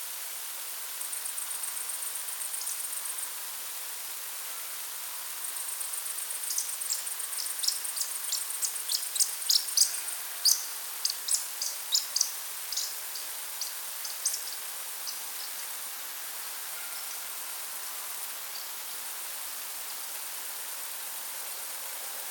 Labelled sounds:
Eurasian Woodcock (Scolopax rusticola)
- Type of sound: flight call
- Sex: male
- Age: adult
- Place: Karlsruhe (near Philippsburg), Karlsruhe, Baden-Württemberg, Germany
- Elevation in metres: 100
- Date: 2020-06-23 22:30
- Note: Audiomoth recording, band pass 2500 Hz - 18000 Hz, normalized